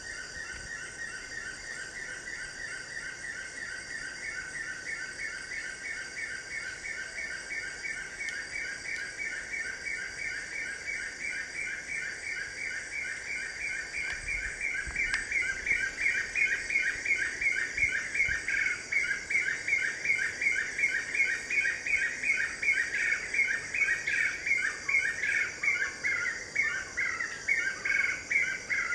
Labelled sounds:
Black-fronted Nunbird (Monasa nigrifrons)
- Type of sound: song